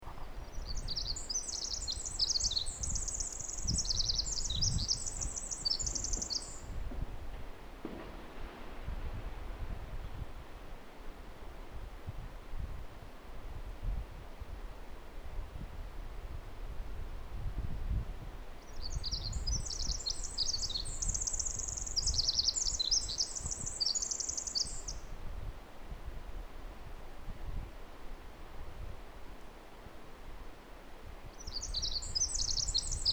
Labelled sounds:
Pacific Wren (Troglodytes pacificus)
- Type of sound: song
- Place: Port Angeles, Clallam County, Washington, United States
- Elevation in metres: 340
- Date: 2018-05-05 08:30
- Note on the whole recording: Recorded on a Tascam DR-05 with a Polsen SCL-1075, amplified on Garage Band. Individual observed singing at length from large tree stump in humid, rain forest environment. Clear day, light wind